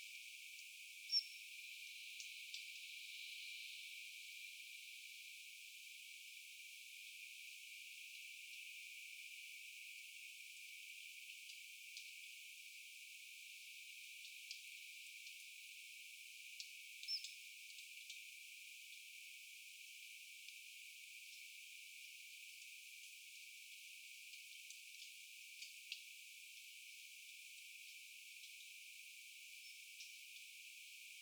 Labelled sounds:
Common Kingfisher (Alcedo atthis)
- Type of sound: Nocturnal flight call, flight call
- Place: Savigny-sur-Orge, Essonne, Île-de-France, France
- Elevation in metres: 50
- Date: 2019-05-23 00:52
- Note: 3 calls (last is faint). The direction of the flight isn't north or north-east. So perhaps a local bird in flight... I have a slight identification doubt right now. Can also be a Common Coot, the high pitched calls